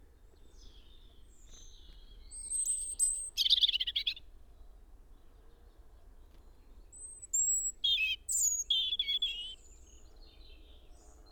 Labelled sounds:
European Robin (Erithacus rubecula)
- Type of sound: song
- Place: Ryedale District (near West Lutton), North Yorkshire, England, United Kingdom
- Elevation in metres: 100
- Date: 2017-01-20 08:11